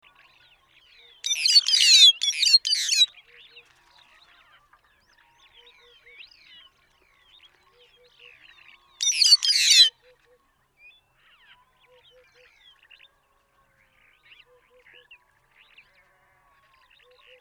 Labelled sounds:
White-headed Buffalo Weaver (Dinemellia dinemelli)
- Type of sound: song
- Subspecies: dinemelli
- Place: Soda Plain, Ethiopia
- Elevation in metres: 1500
- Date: 2015-01-06 07:30
- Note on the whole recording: songs from a pair of birds moving on the ground on an open, grazed plain with some shrubs mixed in